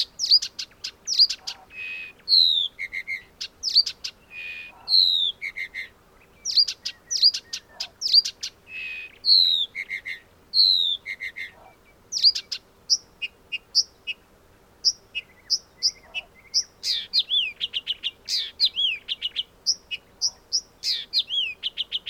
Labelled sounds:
Blyth's Reed Warbler (Acrocephalus dumetorum)
- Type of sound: song